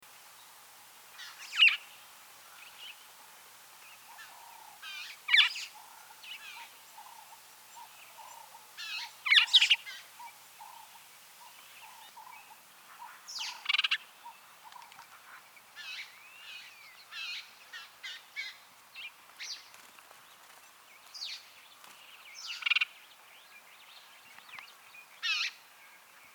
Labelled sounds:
Swahili Sparrow (Passer suahelicus)
- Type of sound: call
- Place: Ndutu Safari Lodge, Ngorongoro, Arusha Region, Tanzania
- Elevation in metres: 1600
- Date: 2017-11-03 07:41